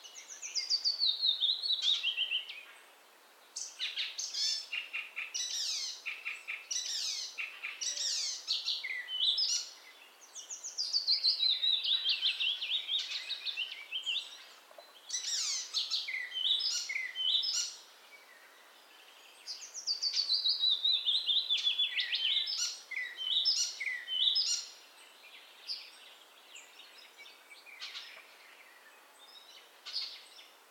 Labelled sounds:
Icterine Warbler (Hippolais icterina)
- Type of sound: song